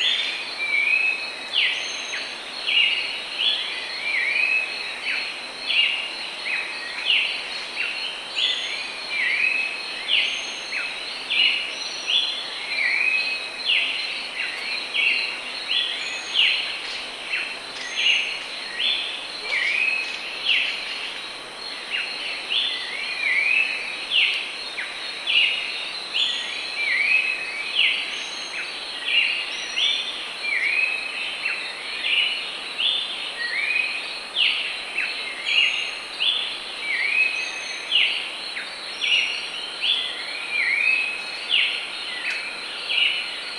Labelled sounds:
Horsfield's Babbler (Malacocincla sepiaria)
- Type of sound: song